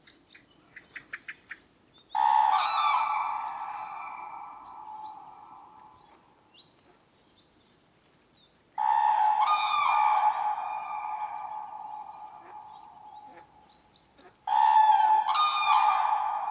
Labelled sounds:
Common Crane (Grus grus)
- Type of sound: call